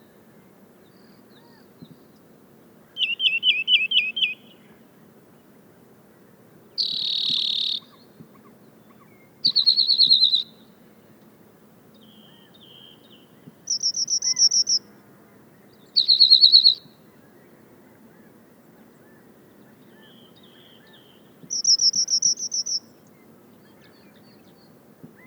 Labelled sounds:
Rock Wren (Salpinctes obsoletus)
- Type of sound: song